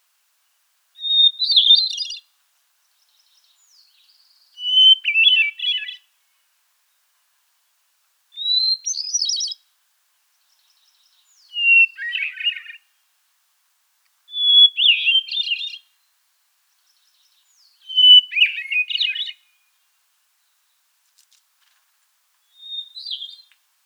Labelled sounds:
Hermit Thrush (Catharus guttatus)
- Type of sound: song